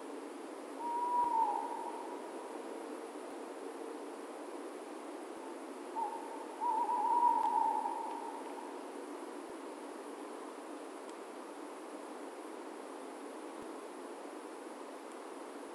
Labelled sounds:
Tawny Owl (Strix aluco)